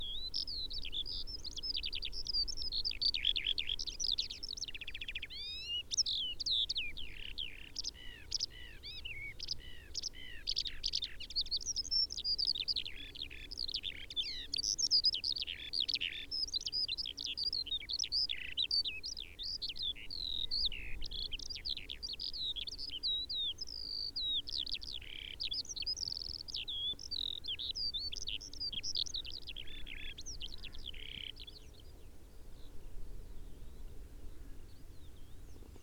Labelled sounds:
Eurasian Skylark (Alauda arvensis)
- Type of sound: song
- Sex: male
- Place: Ryedale District (near West Lutton), North Yorkshire, England, United Kingdom
- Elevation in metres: 110
- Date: 2015-07-06 06:48